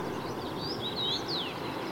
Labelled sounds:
Common Rosefinch (Carpodacus erythrinus)
- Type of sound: song
- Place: Gjerrild Nordstrand, Norddjurs Municipality, Central Denmark Region, Denmark
- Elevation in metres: 0
- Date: 2018-05-19 08:00